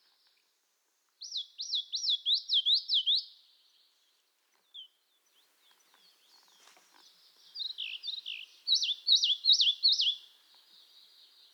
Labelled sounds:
Eastern Crowned Warbler (Phylloscopus coronatus)
- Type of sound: song
- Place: Dukhovo, Terneysky District, Primorskiy kray, Russian Federation
- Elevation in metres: 20
- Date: 2011-05-27 08:30